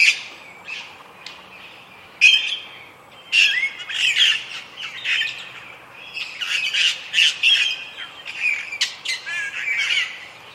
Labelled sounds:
Cape Parrot (Poicephalus robustus)
- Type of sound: call